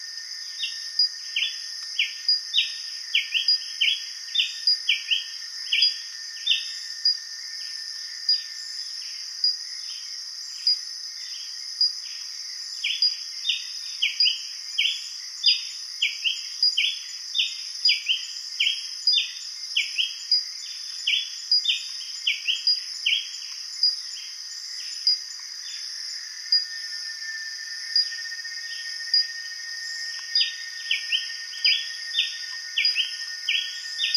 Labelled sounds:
Ruby-crowned Tanager (Tachyphonus coronatus)
- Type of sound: song
- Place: 6km north of Perequê, RJ, Brazil
- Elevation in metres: 20
- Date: 2015-12-10 05:55